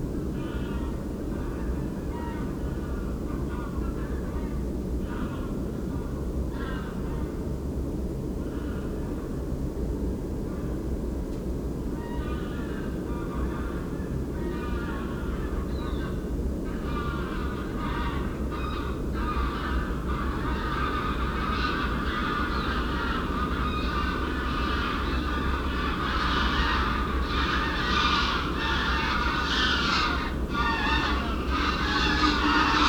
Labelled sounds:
Greylag Goose (Anser anser)
- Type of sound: nocturnal flight call